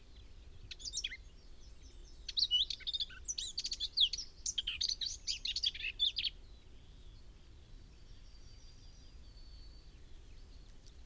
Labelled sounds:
Eurasian Blackcap (Sylvia atricapilla)
- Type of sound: song